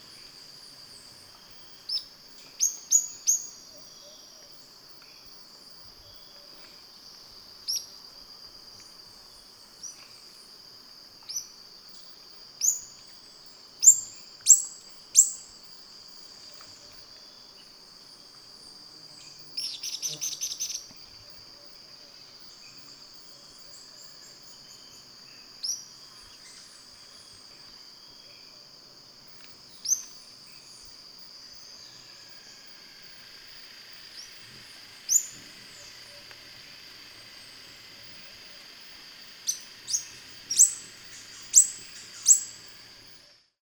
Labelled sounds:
Yellow-olive Flatbill (Tolmomyias sulphurescens)